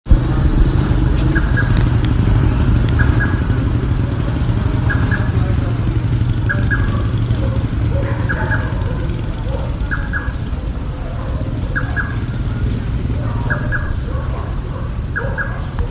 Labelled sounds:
Philippine Nightjar (Caprimulgus manillensis)
- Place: Quezon City, Metro Manila, Metro Manila, Philippines
- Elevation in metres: 80
- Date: 2023-02-23 18:30
- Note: Recorded shortly after sunset at a vacant lot with fairly dense tree cover (mostly mango trees) in a residential area